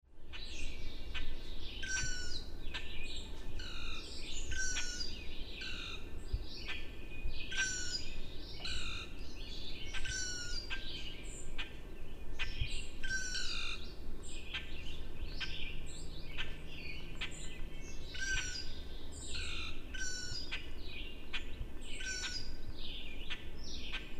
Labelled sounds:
Common Grackle (Quiscalus quiscula)
- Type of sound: song
- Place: Nesowadnehunk Tote Road (south of Nesowadnehunk Field), Baxter State P, United States
- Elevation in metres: 440
- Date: 2013-07-17 07:24